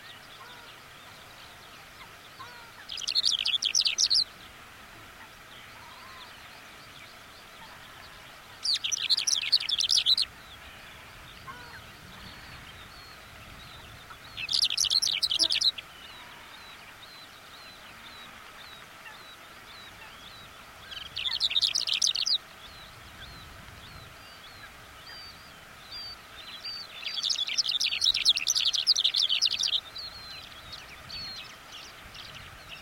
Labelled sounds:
Asian Short-toed Lark (Alaudala cheleensis)
- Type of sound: song